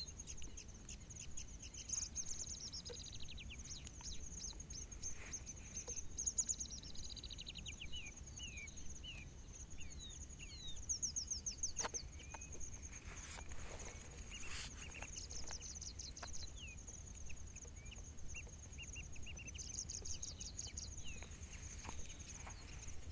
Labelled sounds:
Singing Bush Lark (Mirafra cantillans)
- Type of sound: song